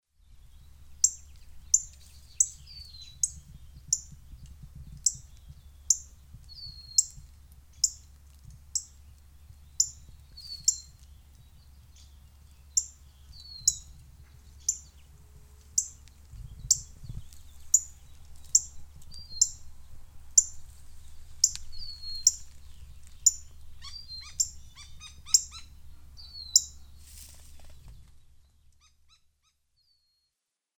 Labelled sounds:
Northern Cardinal (Cardinalis cardinalis)
- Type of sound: call
- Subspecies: superbus
- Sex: male
- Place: Tanque Verde Wash at Wentworth Rd., Tucson, Pima County, Arizona, United States
- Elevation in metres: 800
- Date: 2021-03-14 10:36
- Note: Same individual as XC629094. (SY male)